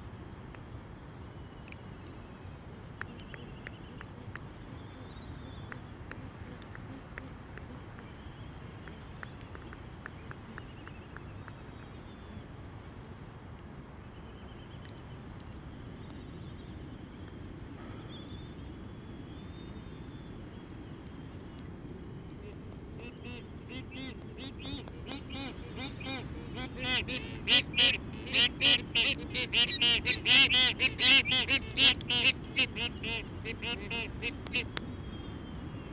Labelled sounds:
Black-footed Albatross (Phoebastria nigripes)
- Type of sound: call